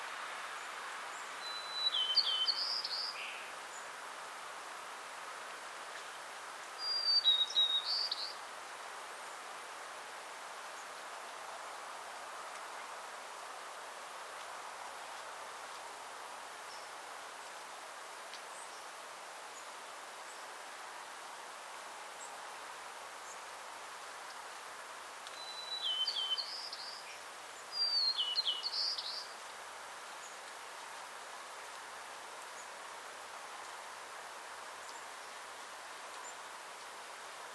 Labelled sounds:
White-crowned Sparrow (Zonotrichia leucophrys)
- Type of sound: song
- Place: Batchawana Bay Provincial Park, Ontario, Canada
- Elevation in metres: 180
- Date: 2014-05-10 11:14
- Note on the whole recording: Multiple individuals singing. Recorded with Sennheiser ME66 /K6 and Olympus LS-14. Modifications: HPF1000&2000, Amp10